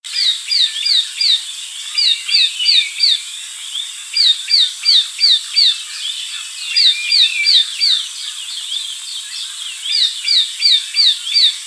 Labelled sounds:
Red-capped Forest Warbler (Artisornis metopias)
- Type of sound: song
- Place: Chervemba-area_unspecified_meters, Ndundulu Forest, Udzungwa Mts, Tanzania
- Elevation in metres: 2130
- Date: 1991-12-03 05:38